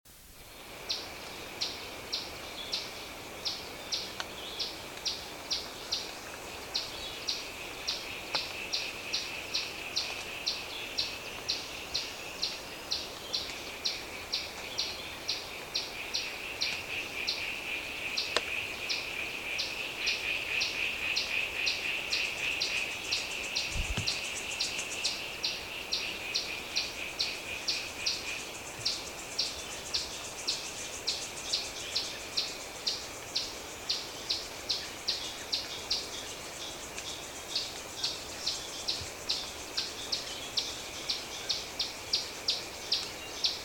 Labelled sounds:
Common Bush Tanager (Chlorospingus flavopectus)